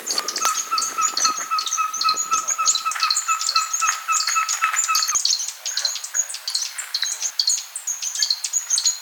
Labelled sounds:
White-throated Treerunner (Pygarrhichas albogularis)
- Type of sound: call
- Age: adult
- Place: Puerto Montt (near Lenca), Llanquihue, Los Lagos, Chile
- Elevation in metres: 480
- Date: 2023-11-03 15:45
- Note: Calls from single individual in woods